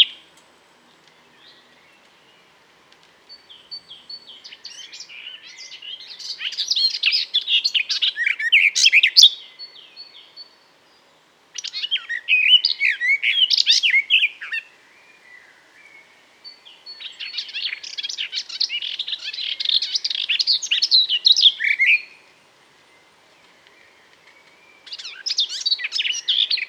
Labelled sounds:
Garden Warbler (Sylvia borin)
- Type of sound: song